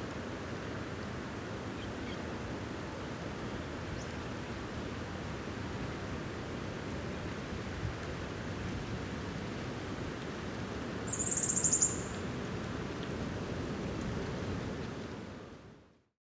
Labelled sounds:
Rusty-flanked Treecreeper (Certhia nipalensis)
- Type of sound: song